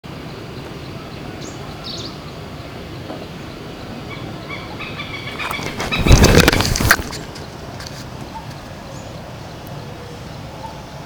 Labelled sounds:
Oriental Pied Hornbill (Anthracoceros albirostris)
- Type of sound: call
- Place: Lăk, Đắk Lắk, Vietnam
- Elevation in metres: 500
- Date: 2016-01-27 09:00